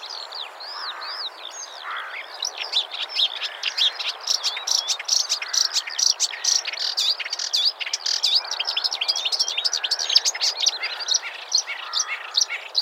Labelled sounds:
Marsh Warbler (Acrocephalus palustris)
- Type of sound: song